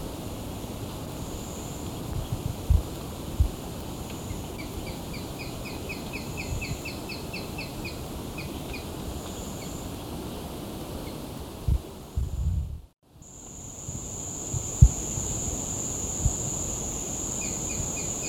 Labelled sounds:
Plain-breasted Hawk (Accipiter ventralis)
- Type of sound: call